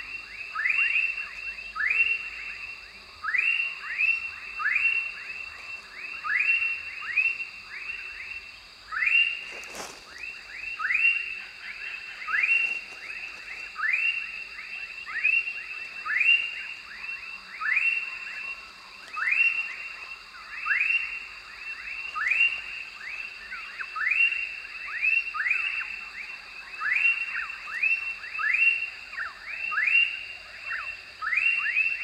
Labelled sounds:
Blue-faced Honeyeater (Entomyzon cyanotis)
- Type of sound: song